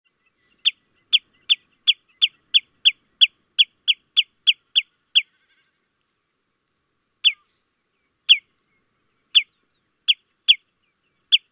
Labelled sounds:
Common Redshank (Tringa totanus)
- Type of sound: alarm call
- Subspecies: robusta
- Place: Heimaey, Vestmannaeyjar, Iceland
- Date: 2011-06-02 09:37